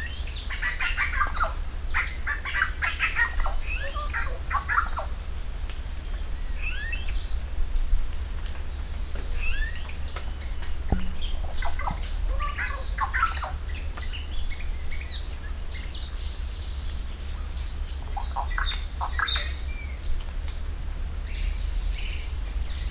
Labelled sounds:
Yellow-rumped Cacique (Cacicus cela)
- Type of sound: song